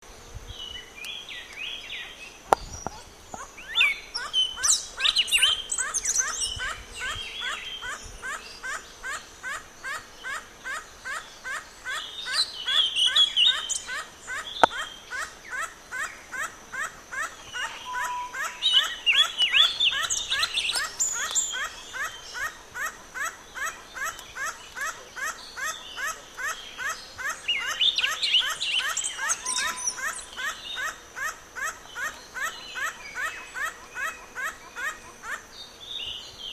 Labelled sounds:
Groove-billed Toucanet (Aulacorhynchus sulcatus)
- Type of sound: Song
- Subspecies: calorhynchus
- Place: near La Minca below RNA El Dorado, Sierra de Santa Marta, Magdalena, Colombia
- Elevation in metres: 1500
- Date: 2010-02-09 11:00
- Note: A. calorhynchus often given specific status as Yellow-billed Toucanet